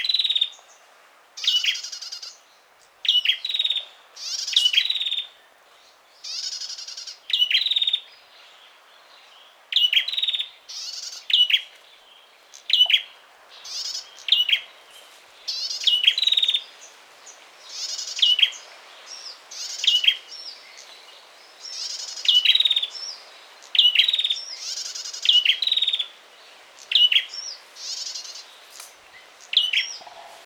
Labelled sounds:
Olive-backed Tailorbird (Orthotomus sepium)
- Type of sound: song